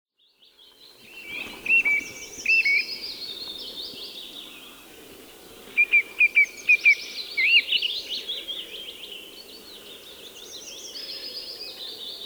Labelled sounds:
Song Thrush (Turdus philomelos)
- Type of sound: song
- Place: Høsbjør, Ringsaker, County of Hedmark, Norway
- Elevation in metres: 400
- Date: 2018-05-26 07:20